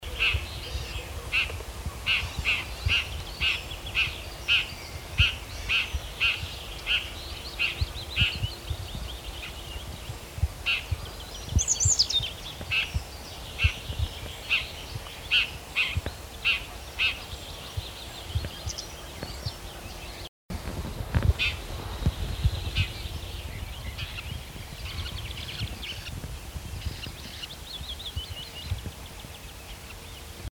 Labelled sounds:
Red-backed Shrike (Lanius collurio)
- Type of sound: call, flight call
- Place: Hallands Väderö, Sweden
- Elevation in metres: 5
- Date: 2010-05-28 05:30
- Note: A male